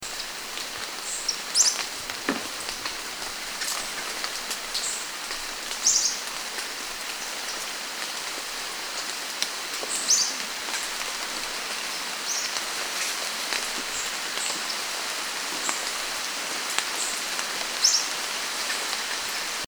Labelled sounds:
Sao Paulo Tyrannulet (Phylloscartes paulista)
- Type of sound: canto
- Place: PE Intervales, Ribeirao Grande, São Paulo, Brazil
- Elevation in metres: 950
- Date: 2016-05-18 10:50
- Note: remarks:3 indivíduos visualizados; habitat:Mata Atlântica - altitude; recorder:Sony PCM-M10; microphone:Sennheiser ME-066; volume setting:6.; weather:Neblina